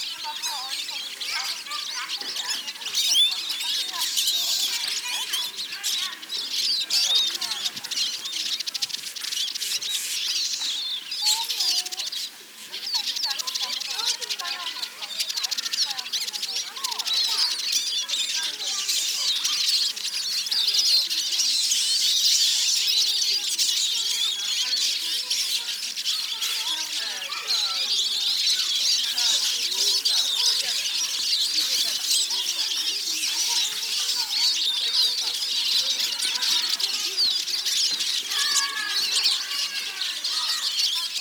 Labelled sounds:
Eurasian Siskin (Spinus spinus)